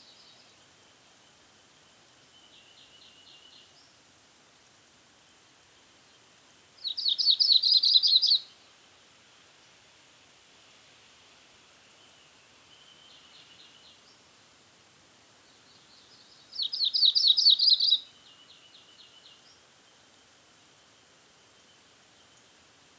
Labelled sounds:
Audubon's Warbler (Setophaga auduboni)